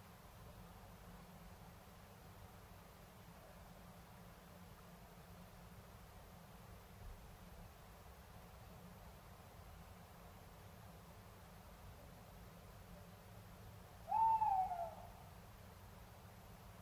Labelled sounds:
Tawny Owl (Strix aluco)
- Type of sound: song